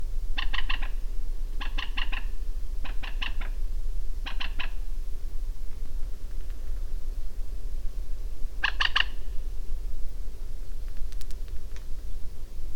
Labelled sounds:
Common Moorhen (Gallinula chloropus)
- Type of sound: nocturnal flight call
- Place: Rosslare Harbour, Wexford, County Wexford, Ireland
- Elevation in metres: 20
- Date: 2022-05-15 04:00